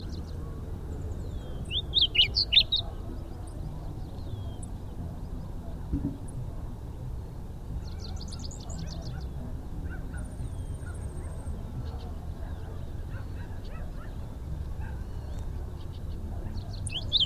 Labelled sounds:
Blue Grosbeak (Passerina caerulea)
- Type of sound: song
- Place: San Augustin Etla, camino al bosque, Mexico
- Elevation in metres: 1900
- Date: 2015-07-06 07:30